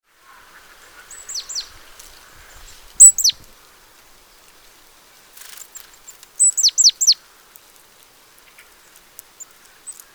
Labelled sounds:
Great Tit (Parus major)
- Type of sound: song
- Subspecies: major
- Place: Middle Vistula, Tarchomin, Warsaw, Poland
- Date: 2010-01-30 13:00
- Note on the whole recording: Antaginistic to human by the hole